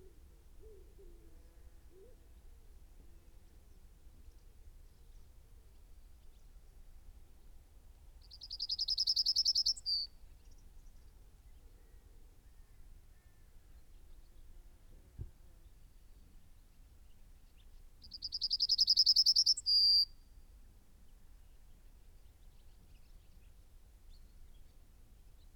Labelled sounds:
Yellowhammer (Emberiza citrinella)
- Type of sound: song